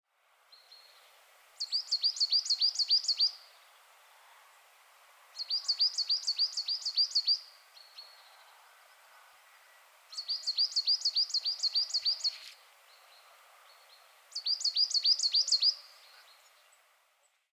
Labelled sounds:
Coal Tit (Periparus ater)
- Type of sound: song
- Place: Gmina Lipowiec Kościelny, Mława County, Masovian Voivodeship, Poland
- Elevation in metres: 160
- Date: 2014-02-08 09:00